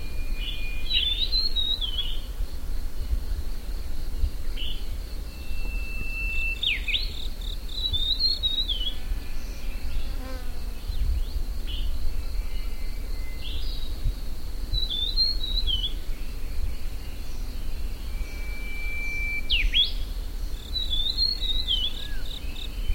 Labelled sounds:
Huet's Fulvetta (Alcippe hueti)
- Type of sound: song